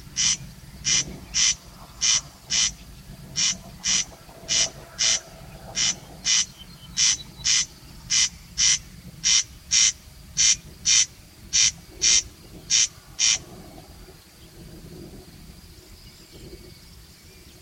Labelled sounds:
Corn Crake (Crex crex)
- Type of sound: song